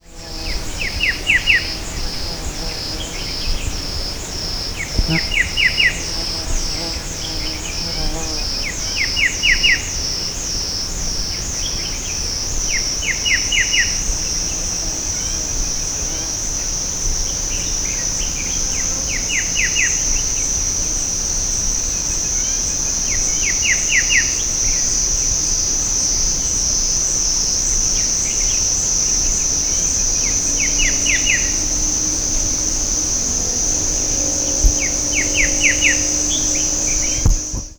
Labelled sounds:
Blyth's Shrike-babbler (Pteruthius aeralatus)
- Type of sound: song
- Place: KM37.5 Jeep Track, Doi Inthanon National Park, Thailand
- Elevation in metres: 1700
- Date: 1991-03-20